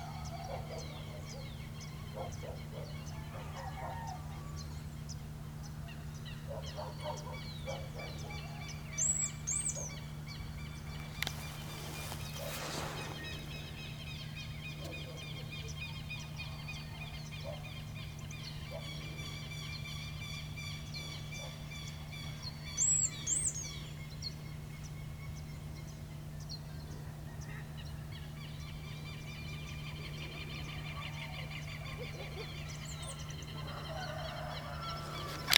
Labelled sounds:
Tawny-rumped Tyrannulet (Phyllomyias uropygialis)
- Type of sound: song